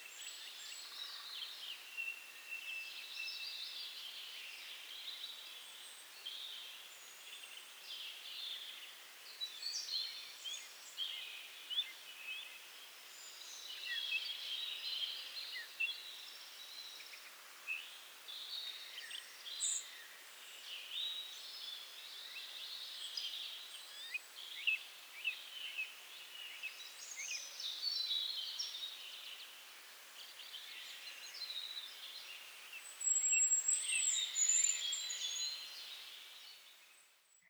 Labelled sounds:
Hazel Grouse (Tetrastes bonasia)
- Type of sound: song